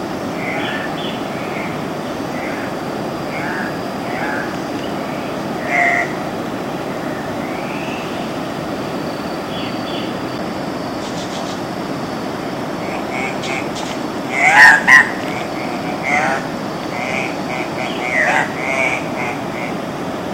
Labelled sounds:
Andean Cock-of-the-rock (Rupicola peruvianus)
- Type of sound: males at lek